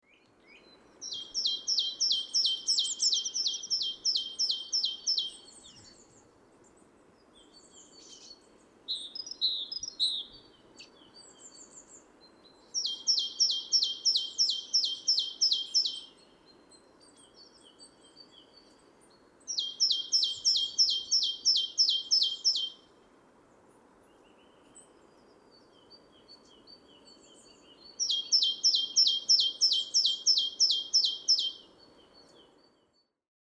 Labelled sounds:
Great Tit (Parus major)
- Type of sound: song
- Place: Brumunddal, Langodden, Furnesfjorden, Norway
- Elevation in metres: 120
- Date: 2019-02-09 14:33